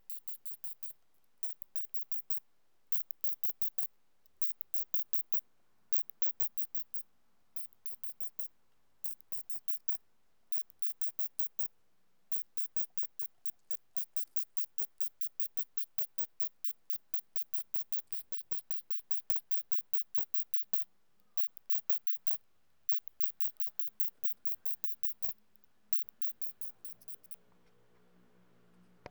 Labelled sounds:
Cozia Plump Bush-cricket (Isophya harzi)
- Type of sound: calling song